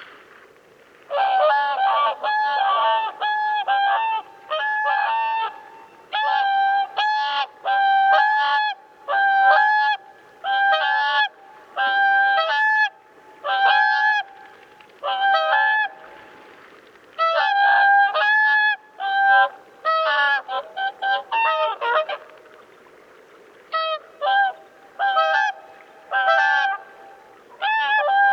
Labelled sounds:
Whooper Swan (Cygnus cygnus)
- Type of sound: call